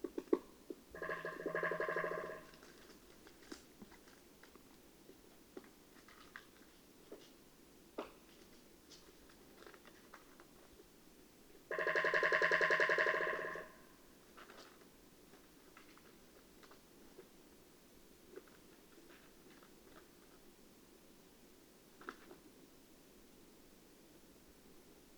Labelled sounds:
Eurasian Three-toed Woodpecker (Picoides tridactylus)
- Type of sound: drumming